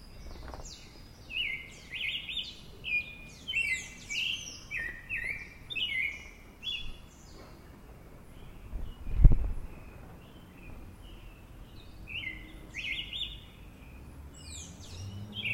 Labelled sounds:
Black-billed Thrush (Turdus ignobilis)
- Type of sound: dawn song